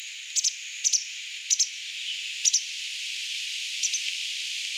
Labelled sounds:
White Wagtail (Motacilla alba)
- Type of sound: call
- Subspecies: ocularis
- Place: Ma On Kong, Yuen Long District, New Territories, Hong Kong, China
- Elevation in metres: 10
- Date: 2017-02-23 14:30